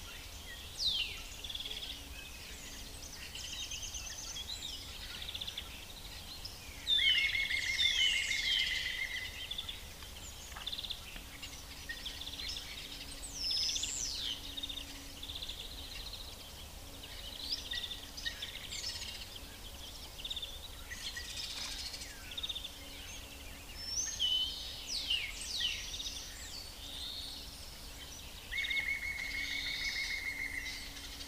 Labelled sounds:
Iberian Green Woodpecker (Picus sharpei)
- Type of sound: song